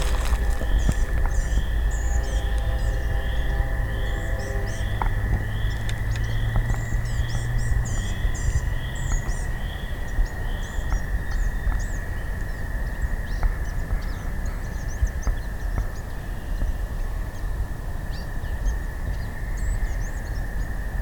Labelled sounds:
Blue-grey Gnatcatcher (Polioptila caerulea)
- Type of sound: Calls, songs
- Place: Michigan, Oakwoods Metropark, United States
- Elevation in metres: 200
- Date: 2008-04-21
- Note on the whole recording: Eastern Toad (Bufo americanus) and Western Chorus Frog (Pseudacris triseriata) in background